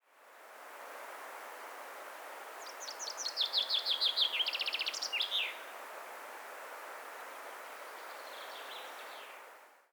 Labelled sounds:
Common Chaffinch (Fringilla coelebs)
- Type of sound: song
- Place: Laterns (near Sankt Gerold), Bludenz District, Vorarlberg, Austria
- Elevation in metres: 1600
- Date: 2022-05-27 11:15
- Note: timber line (spruce), song of a male with two variations, variation A